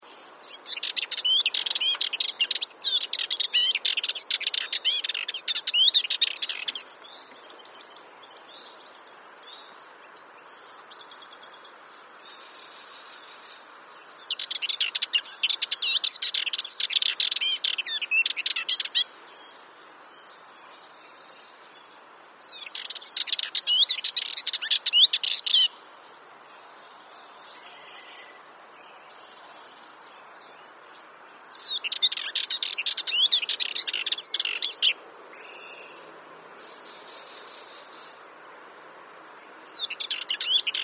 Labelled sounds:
Sardinian Warbler (Curruca melanocephala)
- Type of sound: song
- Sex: male
- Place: Plans de Can Pèfol, El Bruc, PN.Montserrat, Catalunya, Spain
- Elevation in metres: 460
- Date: 2014-05-04 09:08
- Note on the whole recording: olive trees field abandoned